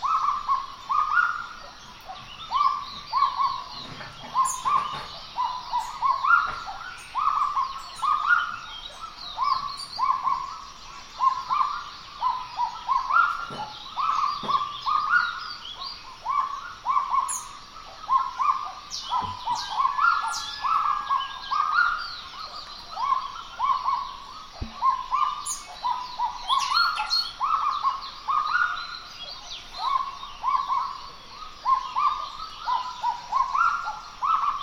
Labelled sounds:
Kagu (Rhynochetos jubatus)
- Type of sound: song